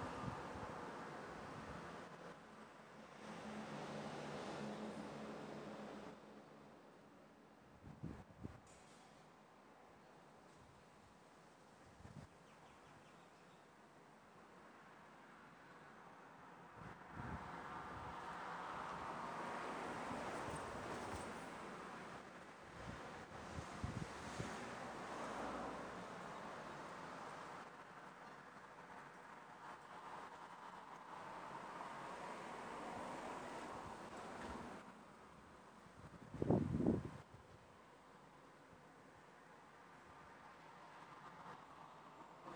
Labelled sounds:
Common Myna (Acridotheres tristis)
- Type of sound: song